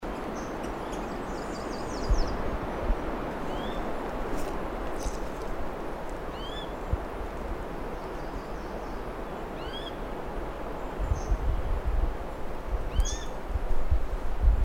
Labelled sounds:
Rufous Spinetail (Synallaxis unirufa)
- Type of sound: song
- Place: Reserva Natural Mesenia - Paramillo, Colombia
- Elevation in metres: 2300
- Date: 2012-02-12 07:33